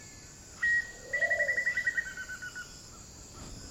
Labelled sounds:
Black-faced Antthrush (Formicarius analis)
- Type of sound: song
- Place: Feijó, Acre - Gleba Afluente, Brazil
- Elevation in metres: 220
- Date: 2017-08-15 05:45